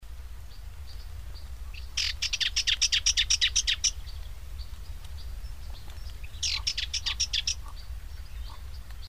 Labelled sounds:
Sardinian Warbler (Curruca melanocephala)
- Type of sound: call
- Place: arroyo algarbe, hinojos, huelva, andalucía, Spain
- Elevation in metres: 60
- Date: 2017-09-27
- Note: grabado en una zona de matorral cerca de un olivar